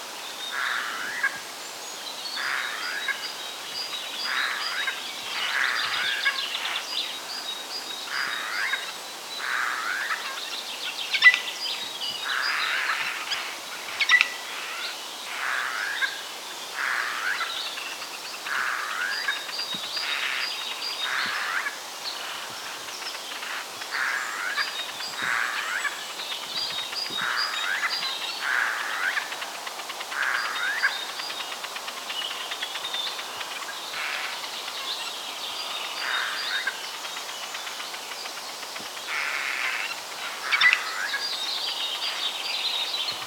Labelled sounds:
Eurasian Jay (Garrulus glandarius)